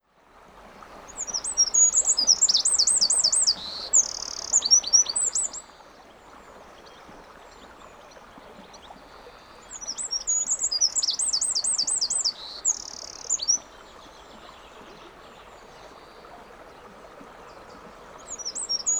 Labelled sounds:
Eurasian Wren (Troglodytes troglodytes)
- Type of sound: song
- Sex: male
- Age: adult
- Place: Tierra de Tábara (near Tábara), Zamora, Castile and León, Spain
- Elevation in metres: 750
- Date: 2023-03-21 08:10